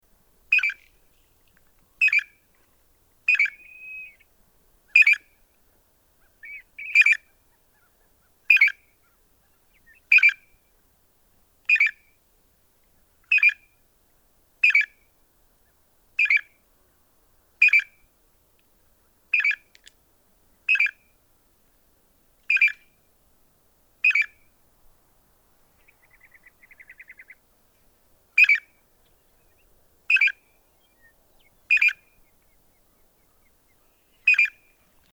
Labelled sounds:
Loggerhead Shrike (Lanius ludovicianus)
- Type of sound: song
- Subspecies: gambeli
- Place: Highline Lake State Park, Mesa Co., Colorado, United States
- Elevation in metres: 1300
- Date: 2011-04-27 11:00
- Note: natural vocalization; same bird as XC76964